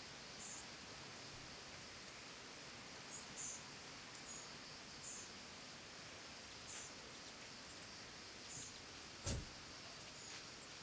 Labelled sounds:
Mediterranean Flycatcher (Muscicapa tyrrhenica)
- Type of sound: call